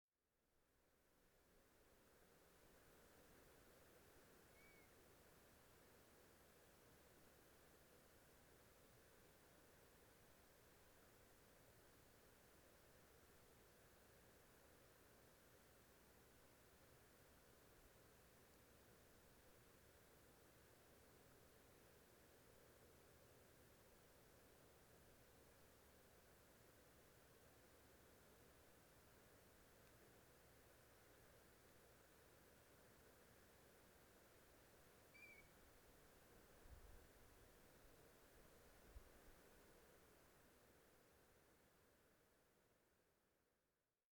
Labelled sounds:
European Golden Plover (Pluvialis apricaria)
- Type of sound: nocturnal flight call
- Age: adult
- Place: Rùm, Highland Council, Scotland, United Kingdom
- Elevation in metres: 10
- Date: 2022-03-17 00:23